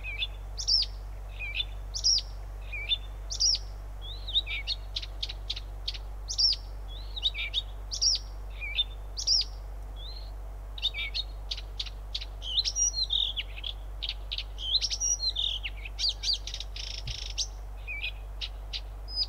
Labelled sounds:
Blyth's Reed Warbler (Acrocephalus dumetorum)